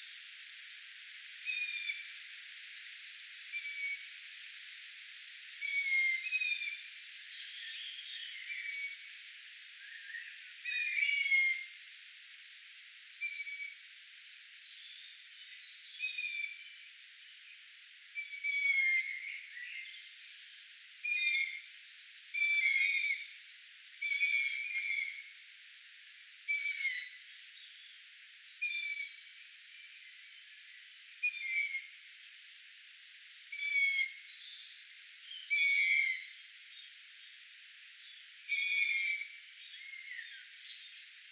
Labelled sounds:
Long-eared Owl (Asio otus)
- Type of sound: begging call